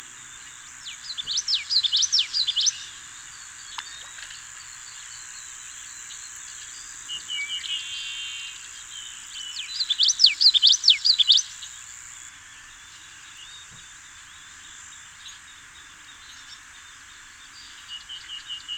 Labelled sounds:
Common Yellowthroat (Geothlypis trichas)
- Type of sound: begging call, call
- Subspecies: melanops
- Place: Mx, Distrito Federal, Xochimilco, Mexico
- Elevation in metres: 2200
- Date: 2018-07-01 10:00